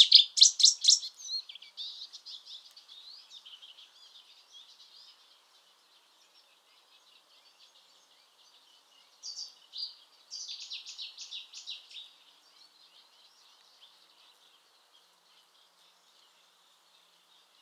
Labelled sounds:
Western Olivaceous Warbler (Iduna opaca)
- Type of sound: song